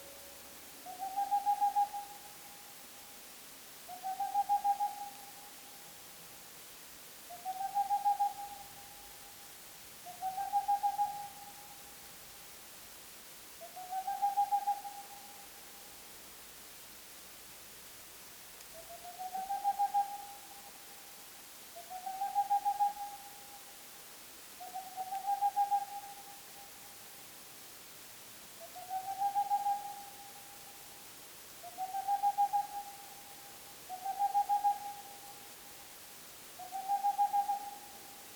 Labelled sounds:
Boreal Owl (Aegolius funereus)